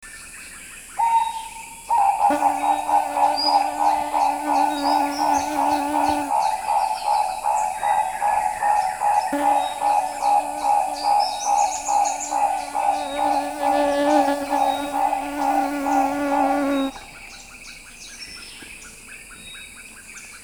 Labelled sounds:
Yellow-billed Turaco (Tauraco macrorhynchus)
- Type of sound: song
- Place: Moungo, Littoral Region, Cameroon
- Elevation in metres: 1800
- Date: 2005-02-16 09:00